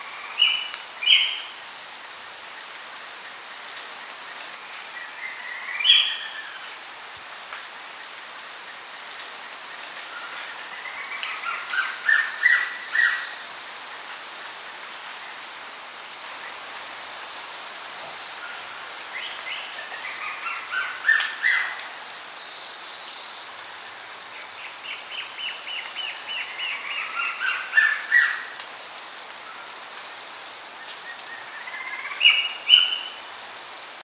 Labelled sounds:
Greyish Mourner (Rhytipterna simplex)